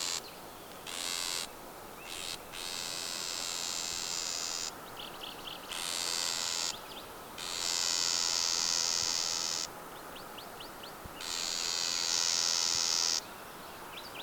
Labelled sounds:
Chinese Bush Warbler (Locustella tacsanowskia)
- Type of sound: song